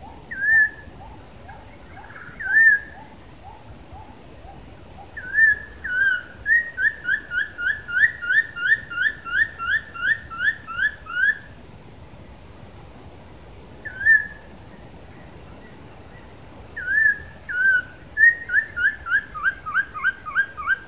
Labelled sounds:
Chestnut-hooded Laughingthrush (Pterorhinus treacheri)
- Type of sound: song